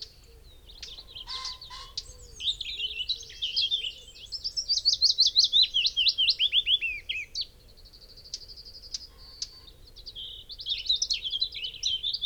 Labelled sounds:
Willow Warbler (Phylloscopus trochilus)
- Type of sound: song